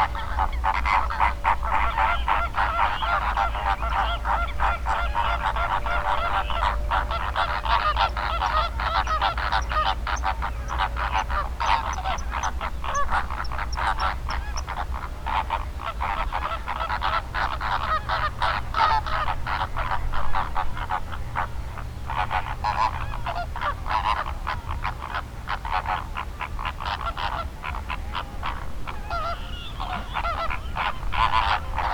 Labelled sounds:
Greater Flamingo (Phoenicopterus roseus)
- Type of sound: call